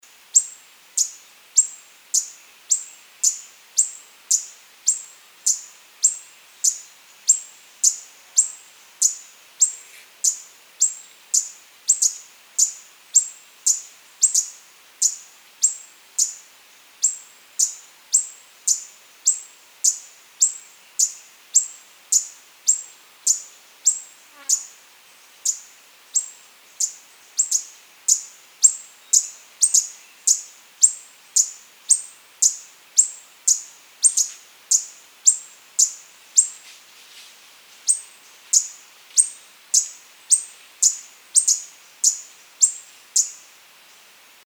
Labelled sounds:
Lesser Violetear (Colibri cyanotus)
- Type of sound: song
- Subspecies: cabanidis
- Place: Savegre Valley, Cerro de la Muerte, San José, Costa Rica
- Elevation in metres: 2400
- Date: 2019-02-15